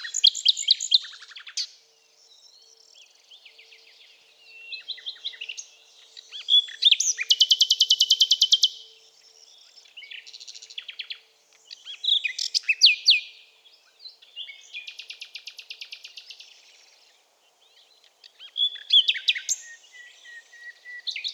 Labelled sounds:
Common Nightingale (Luscinia megarhynchos)
- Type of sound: song